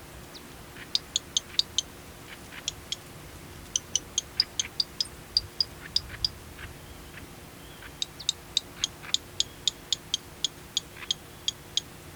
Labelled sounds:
Streak-fronted Thornbird (Phacellodomus striaticeps)